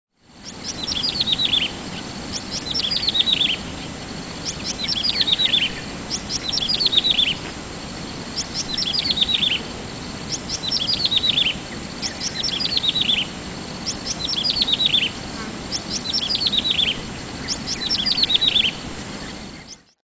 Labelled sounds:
Yellow-bellied Prinia (Prinia flaviventris)
- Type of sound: song
- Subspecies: sonitans
- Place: Chingtienkang, Yangmingshan National Park, Taiwan
- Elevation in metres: 650
- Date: 2008-05-28 08:20